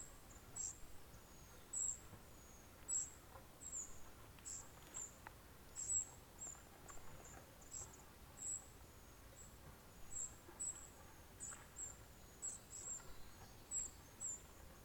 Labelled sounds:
Eurasian Wren (Troglodytes troglodytes)